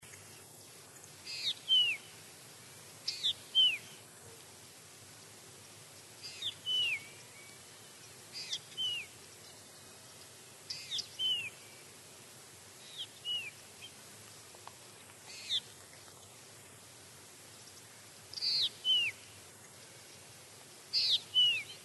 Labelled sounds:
Black Drongo (Dicrurus macrocercus)
- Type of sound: song
- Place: Divar island(Divadi), North Goa, Goa, India
- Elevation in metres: 0
- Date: 2015-01-22 10:00